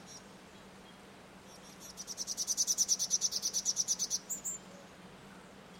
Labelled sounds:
Black-winged Red Bishop (Euplectes hordeaceus)
- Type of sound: song
- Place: Palmci estate, Boubo, Sud-Bandama, Ivory Coast
- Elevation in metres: 100
- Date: 2016-09-16 11:30
- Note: Same bird as XC336075 but with a different display song. Habitat is a small tall grass area near a river with two or three males displaying